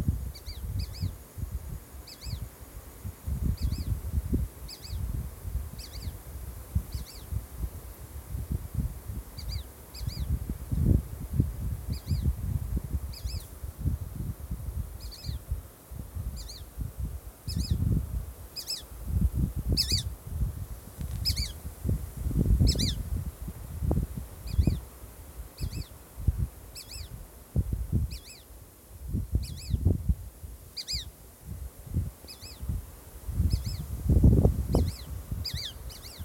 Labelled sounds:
Shikra (Accipiter badius)